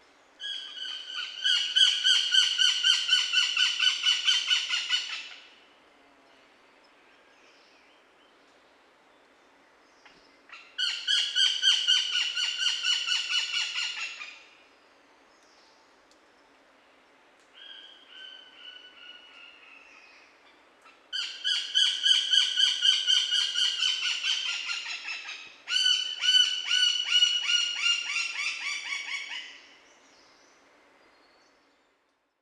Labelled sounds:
Bay Woodpecker (Blythipicus pyrrhotis)
- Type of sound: song